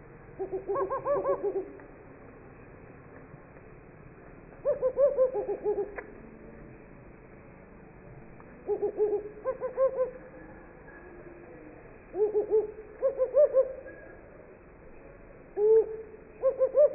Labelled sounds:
Mottled Wood Owl (Strix ocellata)
- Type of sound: call